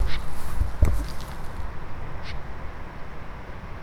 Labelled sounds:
Solitary Snipe (Gallinago solitaria)
- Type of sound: flight call
- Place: Hualien City, Hualien County, Taiwan Province, Taiwan
- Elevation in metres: 10
- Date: 2018-02-05 10:30
- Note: This is a site where the local birders found this Solitary Snipe since early Dec, 2017. I flushed this bird and made the recording in the second time